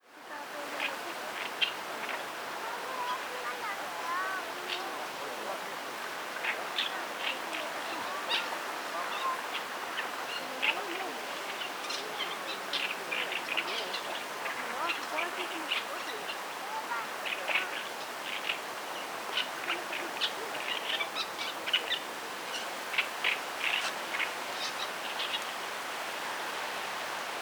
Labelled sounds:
Great Reed Warbler (Acrocephalus arundinaceus)
- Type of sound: song
- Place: Sierra Norte (near Lozoya), Madrid, Comunidad de Madrid, Spain
- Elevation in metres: 1100
- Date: 2018-08-04 13:00